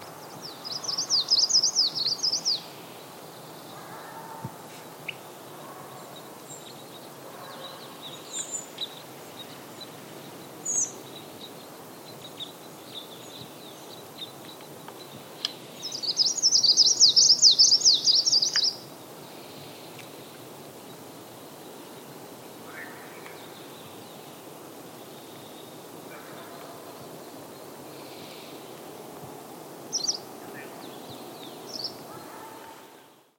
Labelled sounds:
Two-barred Warbler (Phylloscopus plumbeitarsus)
- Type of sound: song